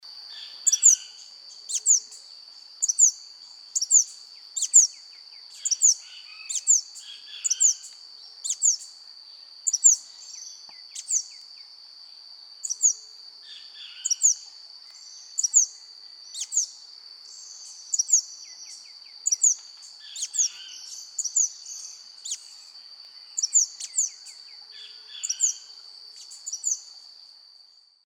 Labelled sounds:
Chestnut-vented Conebill (Conirostrum speciosum)
- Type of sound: song
- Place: Pirapora, MG. Córrego dos Ovos, Brazil
- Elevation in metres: 540
- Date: 2002-02-12 06:54
- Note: Gallery forest in caatinga. Same male as recorded in XC325034